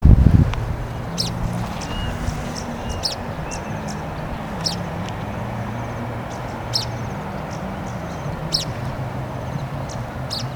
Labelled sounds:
Richard's Pipit (Anthus richardi)
- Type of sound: flight call
- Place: Natural Heritage Area Trang, Diên Khánh, Khánh Hòa, Vietnam
- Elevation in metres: 10
- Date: 2015-12-25 09:00